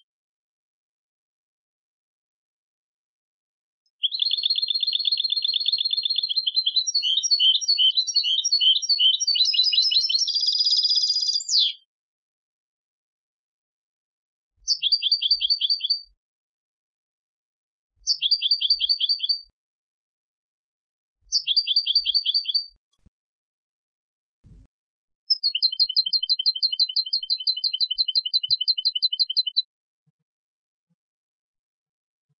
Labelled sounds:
European Goldfinch (Carduelis carduelis)
- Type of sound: song